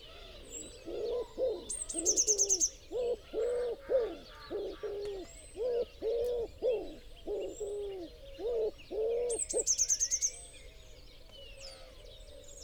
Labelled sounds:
Eurasian Blue Tit (Cyanistes caeruleus)